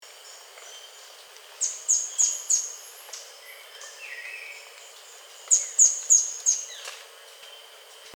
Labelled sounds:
Slender-billed Xenops (Xenops tenuirostris)
- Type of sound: song
- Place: Cristalino Jungle Lodge, MT, Brazil
- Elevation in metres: 250
- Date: 2009-10-07 09:30